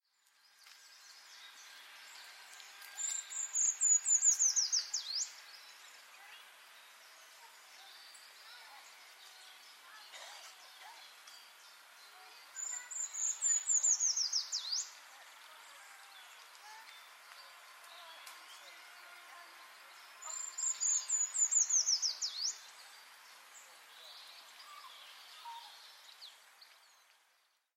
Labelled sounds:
Eurasian Treecreeper (Certhia familiaris)
- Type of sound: song
- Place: Leighton Moss RSPB Nature Reserve (near Silverdale), Lancashire, England, United Kingdom
- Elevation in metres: 10
- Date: 2018-04-09 15:00